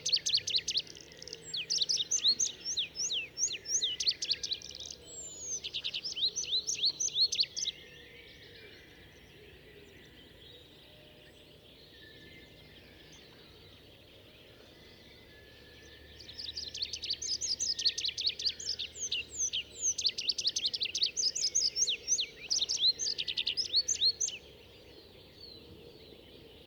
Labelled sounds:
Tree Pipit (Anthus trivialis)
- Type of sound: song